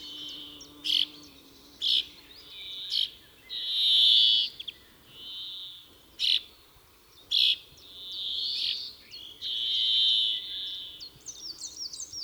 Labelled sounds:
Brambling (Fringilla montifringilla)
- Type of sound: song